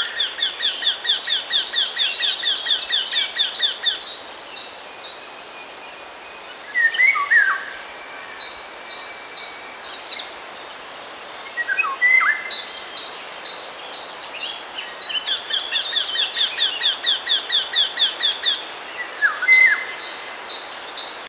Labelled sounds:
Eurasian Wryneck (Jynx torquilla)
- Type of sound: song